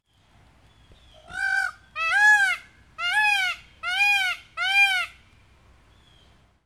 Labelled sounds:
Indian Peafowl (Pavo cristatus)
- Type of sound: song
- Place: Crandon Park, Key Biscayne, Miami-Dade County, Florida, United States
- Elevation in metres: 1
- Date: 2016-04-27 11:50
- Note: A male Peafowl was wondering about under oak trees. I was taking it's picture when it decided to sing